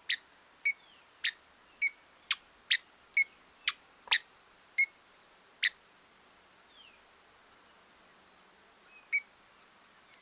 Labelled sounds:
Hooded Visorbearer (Augastes lumachella)
- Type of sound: song